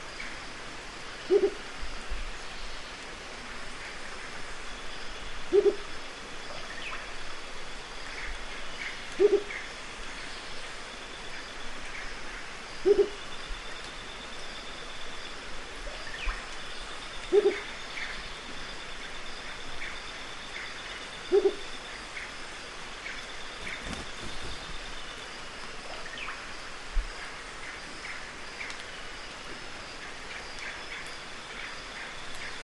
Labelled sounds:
Rufous Motmot (Baryphthengus martii)
- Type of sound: song